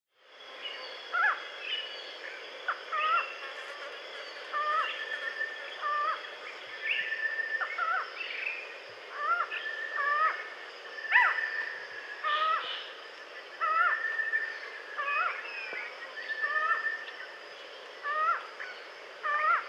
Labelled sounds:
Racket-tailed Roller (Coracias spatulatus)
- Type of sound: call
- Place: Lukusuzi NP, Eastern province, Zambia
- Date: 2017-12-08 07:00